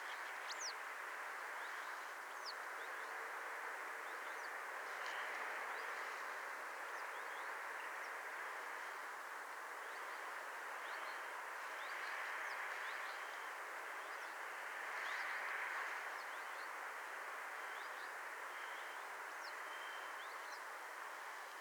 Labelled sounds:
Western Yellow Wagtail (Motacilla flava)
- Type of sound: flight call
- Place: Aerodrome of Toussus-le-Noble (near Toussus-le-Noble), Yvelines, Île-de-France, France
- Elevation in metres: 150
- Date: 2019-09-14 08:30